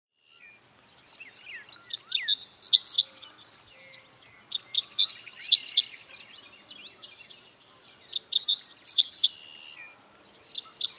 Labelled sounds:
Dickcissel (Spiza americana)
- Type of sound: song
- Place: Red Slough Wildlife Management Area, McCurtain County, Oklahoma, United States
- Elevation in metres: 100
- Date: 2015-05-23 07:43
- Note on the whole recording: on small juniper by weedy field